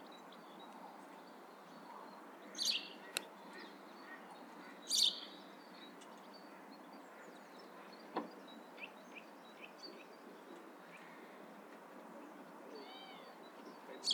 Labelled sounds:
House Sparrow (Passer domesticus)
- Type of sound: call